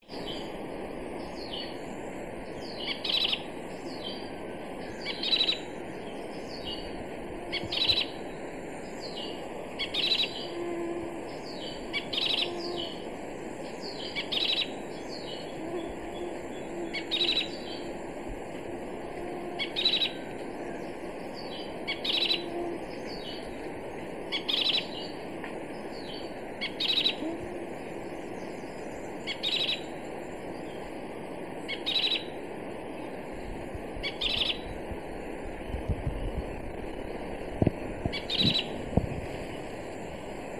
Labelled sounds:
Chestnut-breasted Chlorophonia (Chlorophonia pyrrhophrys)
- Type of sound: call
- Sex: male
- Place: Bellavista, Pichincha, Ecuador
- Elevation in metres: 2300
- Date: 2013-03-10 10:30